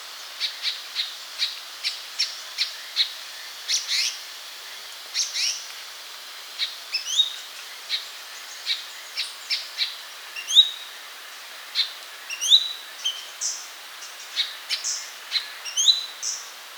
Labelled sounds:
Yellow-throated Leafbird (Chloropsis palawanensis)